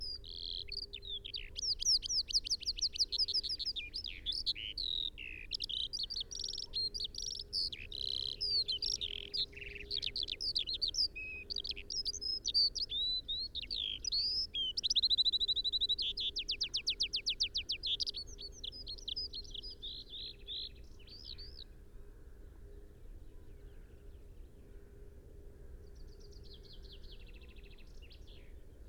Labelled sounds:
Eurasian Skylark (Alauda arvensis)
- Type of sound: song
- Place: Ryedale District (near West Lutton), North Yorkshire, England, United Kingdom
- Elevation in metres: 90
- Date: 2016-05-09 06:16